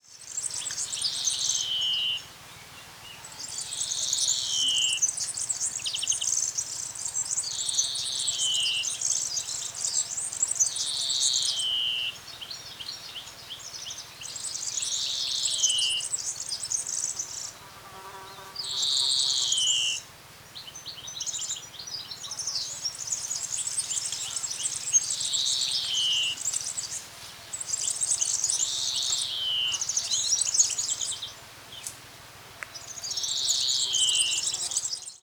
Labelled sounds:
European Greenfinch (Chloris chloris)
- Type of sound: song
- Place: Ribeira do Almagem Zona Norte, Tavira, Faro, Portugal
- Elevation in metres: 10
- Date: 2021-03-23 12:10
- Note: Recorder: Zoom H1n Windscreen: Zoom WSU-1 Editing: Audacity (High-pass filter 1250Hz/48dB, sound normalized to -3dB)